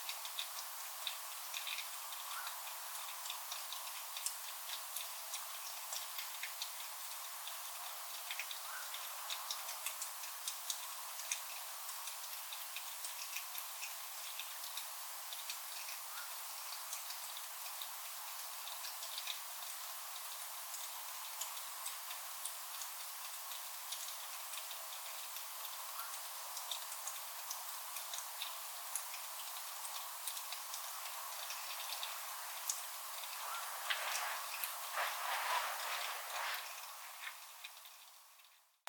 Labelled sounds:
Black-crowned Night Heron (Nycticorax nycticorax)
- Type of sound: nocturnal flight call